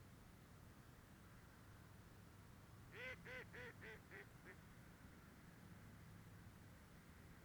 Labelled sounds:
Mallard (Anas platyrhynchos)
- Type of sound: call
- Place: Gmina Rydzyna (near Dąbcze), leszczyński, wielkopolskie, Poland
- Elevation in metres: 90
- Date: 2019-08-19 07:30